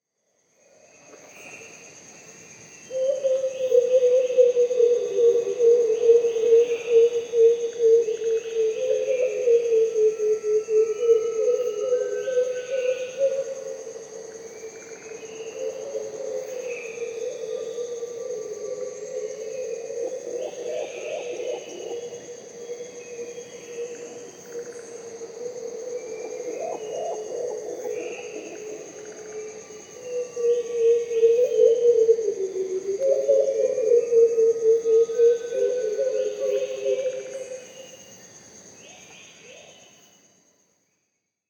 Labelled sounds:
Bay Coucal (Centropus celebensis)
- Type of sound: song
- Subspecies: celebensis
- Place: Sulawesi: Tangkoko lowlands, Indonesia
- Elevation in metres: 30
- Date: 2018-05-04 08:00